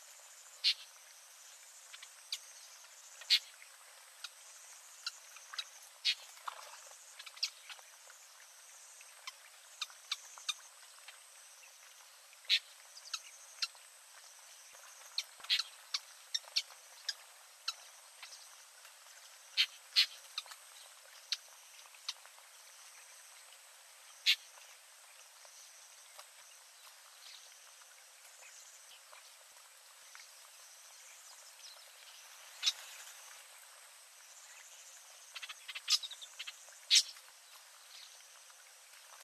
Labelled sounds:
Black-headed Weaver (Ploceus melanocephalus)